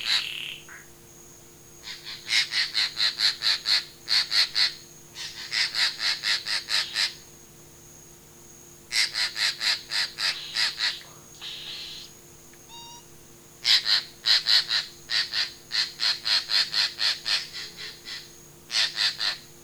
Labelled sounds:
Inca Jay (Cyanocorax yncas)
- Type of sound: call